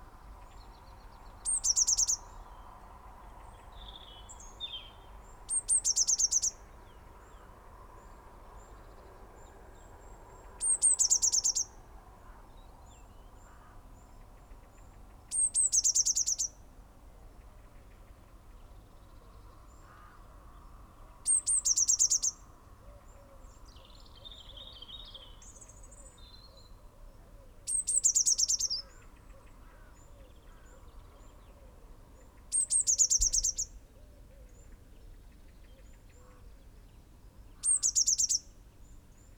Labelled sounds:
Eurasian Blue Tit (Cyanistes caeruleus)